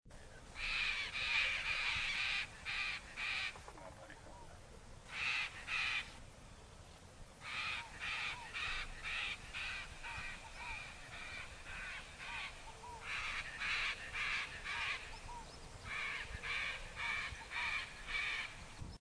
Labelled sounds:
Chestnut-fronted Macaw (Ara severus)
- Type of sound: call
- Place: Hato La Hidra, Las Vegas, Cojedes 9.21, -68.32, Venezuela
- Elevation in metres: 110
- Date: 2004-02-14 08:30